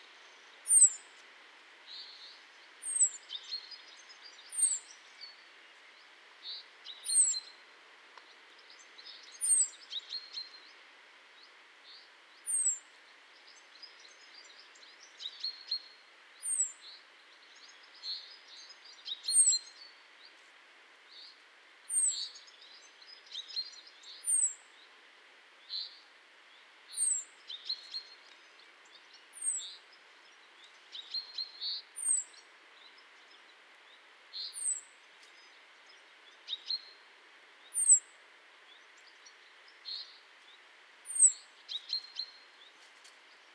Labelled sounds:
Cirl Bunting (Emberiza cirlus)
- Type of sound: call, long call
- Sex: male
- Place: Ersa, Haute-Corse, Corsica, France
- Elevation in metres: 0
- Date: 2019-04-14 07:00